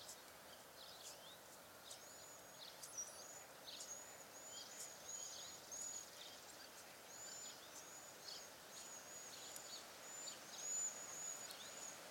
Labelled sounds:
Cedar Waxwing (Bombycilla cedrorum)
- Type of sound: call